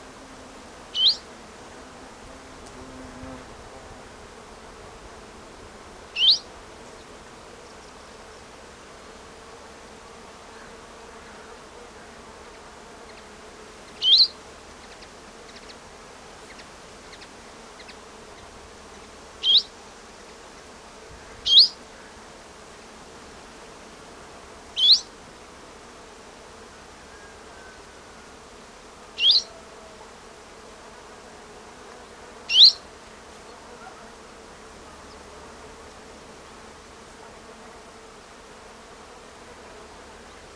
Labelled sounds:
Common Rosefinch (Carpodacus erythrinus)
- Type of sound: call